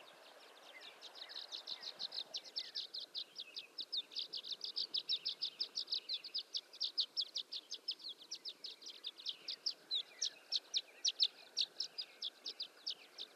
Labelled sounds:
Violet-green Swallow (Tachycineta thalassina)
- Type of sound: dawn song